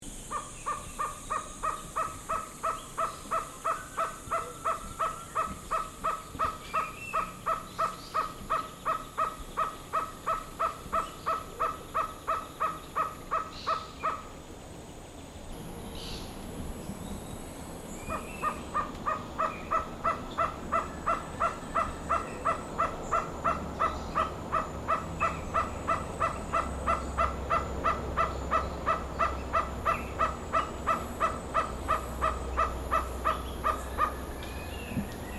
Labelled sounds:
Slaty-tailed Trogon (Trogon massena)
- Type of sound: song
- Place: Old Gamboa Road, Panama Province, Panama
- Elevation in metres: 100
- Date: 2007-01-01 10:00